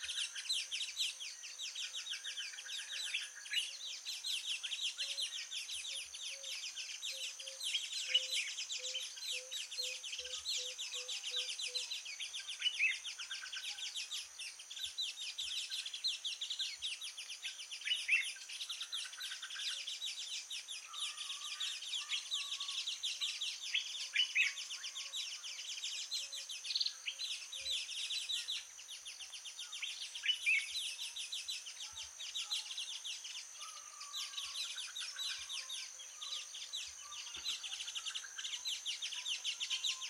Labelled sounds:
Black-and-white Mannikin (Spermestes bicolor)
- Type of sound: call